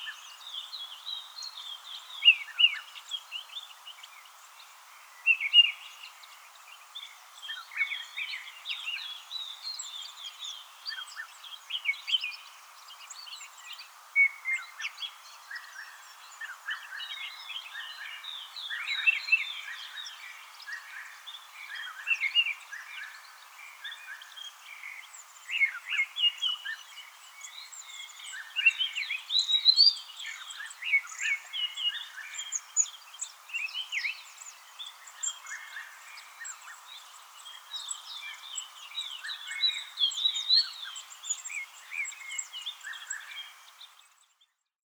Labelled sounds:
Black-breasted Thrush (Turdus dissimilis)
- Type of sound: song